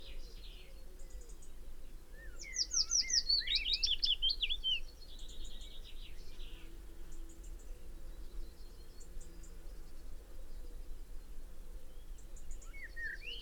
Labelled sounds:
Willow Warbler (Phylloscopus trochilus)
- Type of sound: song
- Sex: male
- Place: Ryedale District (near Helperthorpe), North Yorkshire, England, United Kingdom
- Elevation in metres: 80
- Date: 2011-07-02 08:08